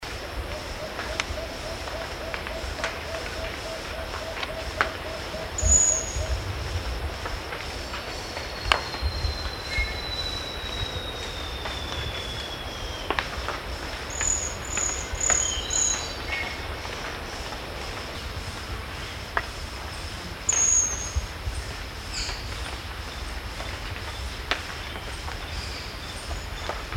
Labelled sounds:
Makira Dwarf Kingfisher (Ceyx gentianus)
- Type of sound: call
- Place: Baranaigasi Ridge, Makira, Solomon Islands
- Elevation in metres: 900
- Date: 2006-12-02 09:00
- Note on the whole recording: Also Dicrurus bracteatus longirostris? (descending wheen). Tape ref. B 538-542, 547-550